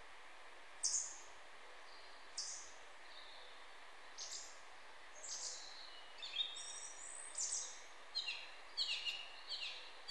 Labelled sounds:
Song Thrush (Turdus philomelos)
- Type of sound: song